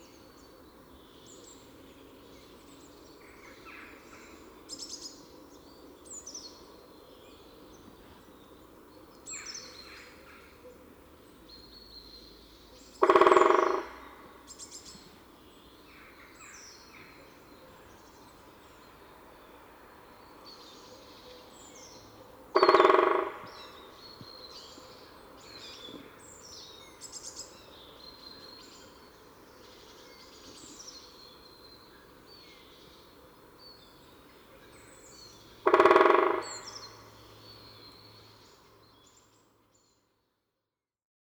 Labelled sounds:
Great Spotted Woodpecker (Dendrocopos major)
- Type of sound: drumming